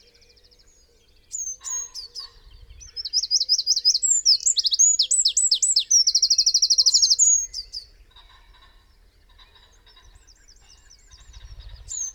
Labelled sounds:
Eurasian Wren (Troglodytes troglodytes)